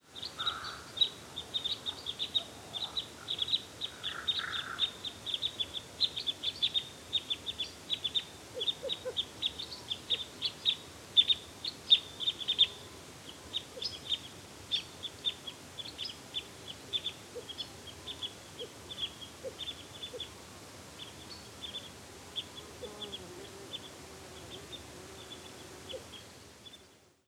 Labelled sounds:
Parrot Crossbill (Loxia pytyopsittacus)
- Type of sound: flight call
- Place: Kåddis, Umeå, Västerbottens län, Sweden
- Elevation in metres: 60
- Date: 2022-08-13 16:00